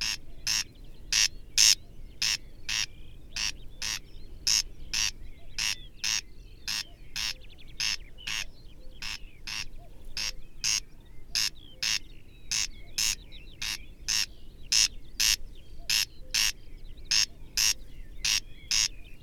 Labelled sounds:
Corn Crake (Crex crex)
- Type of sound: song